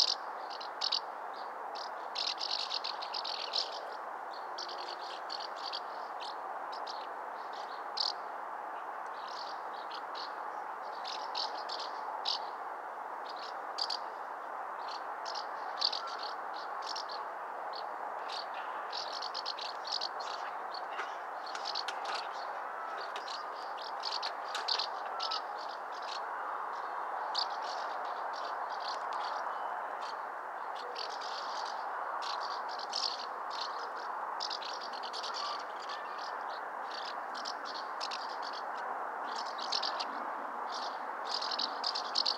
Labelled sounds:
Common House Martin (Delichon urbicum)
- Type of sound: flight call